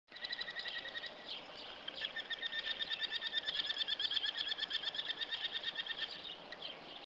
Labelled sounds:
Merlin (Falco columbarius)
- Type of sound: call
- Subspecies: richardsonii
- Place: Humboldt, Saskatchewan, Canada
- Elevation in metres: 450
- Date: 2009-05-10 09:00
- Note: Calls from adult, while perched near nest